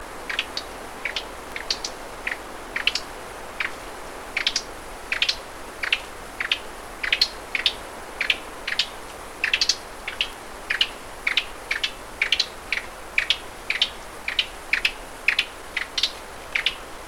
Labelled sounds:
Grey-breasted Wood Wren (Henicorhina leucophrys)
- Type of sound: call
- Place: Dinira National Park, Lara 2400 -, Venezuela
- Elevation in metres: 2600
- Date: 2000-07-23 10:00